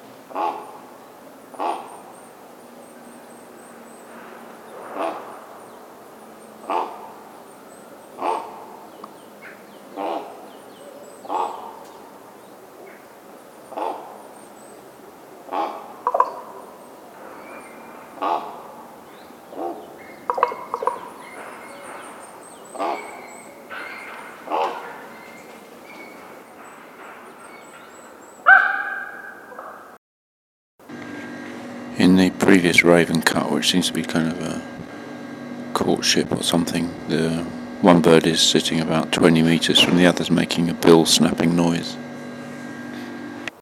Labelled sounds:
Northern Raven (Corvus corax)
- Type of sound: pair calling and bill snapping